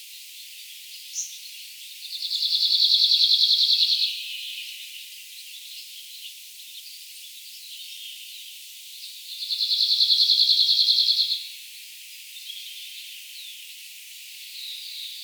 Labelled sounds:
Arctic Warbler (Phylloscopus borealis)
- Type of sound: song